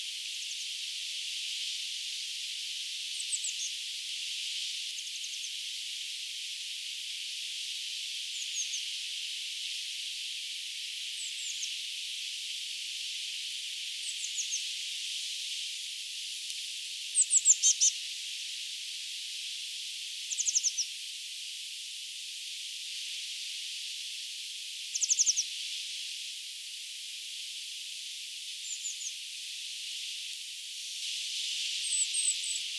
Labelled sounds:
Eurasian Blue Tit (Cyanistes caeruleus)
- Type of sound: call
- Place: Gedser Odde, Gedser Point, most southern point of Scandinavia, Denmark
- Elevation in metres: 8
- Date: 2019-03-02 09:43